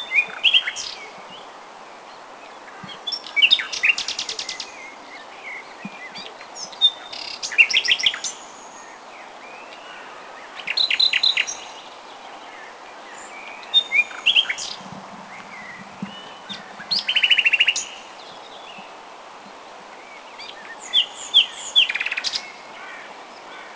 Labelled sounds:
Common Nightingale (Luscinia megarhynchos)
- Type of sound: song